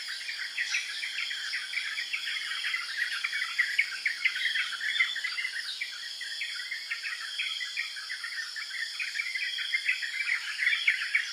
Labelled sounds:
Yellow-vented Bulbul (Pycnonotus goiavier)
- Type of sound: song